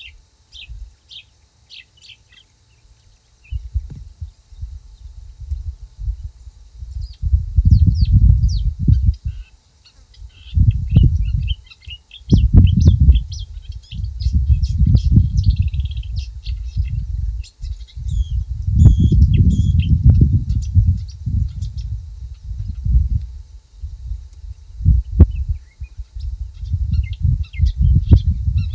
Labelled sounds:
Marsh Warbler (Acrocephalus palustris)
- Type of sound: song